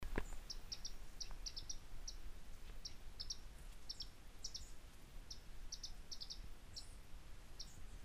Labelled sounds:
Rufous-capped Warbler (Basileuterus rufifrons)
- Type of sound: alarm call, call
- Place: Hunter Canyon, Cochise County, Arizona, United States
- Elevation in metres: 1900
- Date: 2016-12-23 13:00